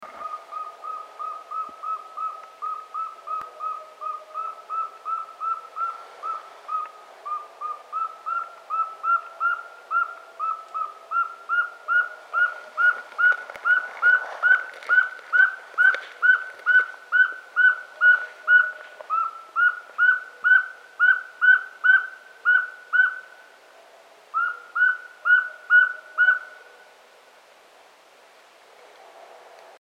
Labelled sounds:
Northern Saw-whet Owl (Aegolius acadicus)
- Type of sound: call
- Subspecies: acadicus
- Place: Buckhorn Campground, San Gabriel Mountains, Los Angeles County, California, United States
- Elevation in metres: 2000
- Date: 2015-05-06 20:54